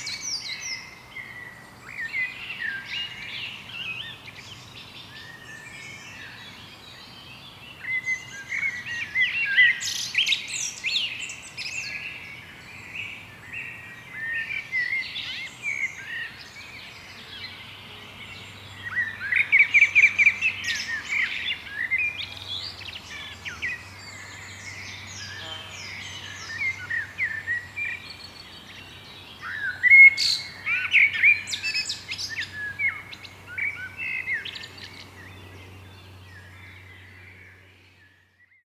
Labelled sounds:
Common Blackbird (Turdus merula)
- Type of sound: song